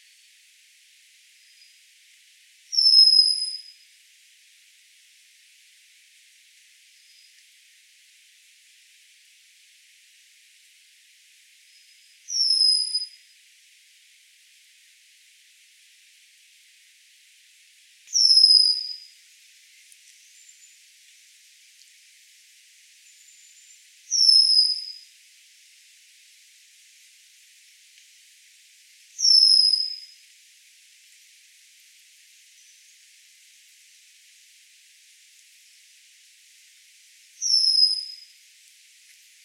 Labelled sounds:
Malayan Whistling Thrush (Myophonus robinsoni)
- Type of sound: call